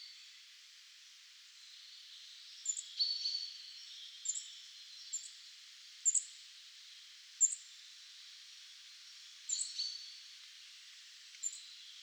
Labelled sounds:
Red-breasted Flycatcher (Ficedula parva)